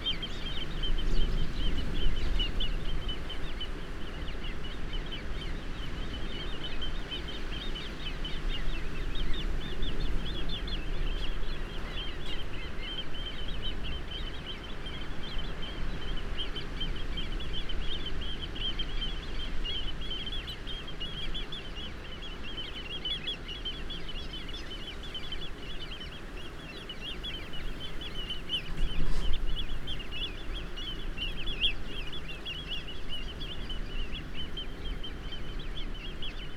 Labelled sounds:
Great Crested Grebe (Podiceps cristatus)
- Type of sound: call